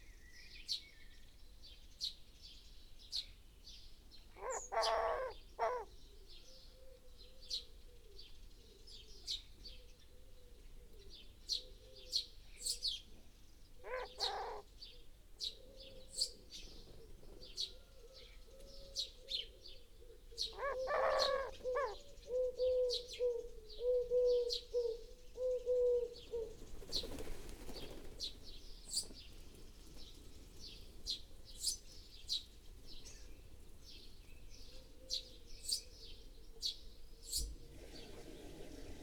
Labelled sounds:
Eurasian Collared Dove (Streptopelia decaocto)